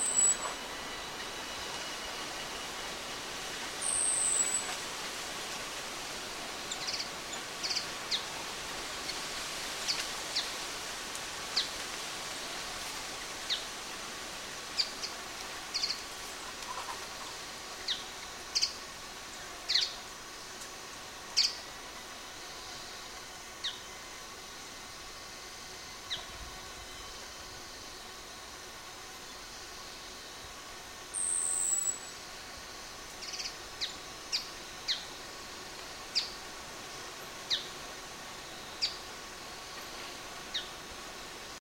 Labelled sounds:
Long-tailed Bush Warbler (Locustella caudata)
- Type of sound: song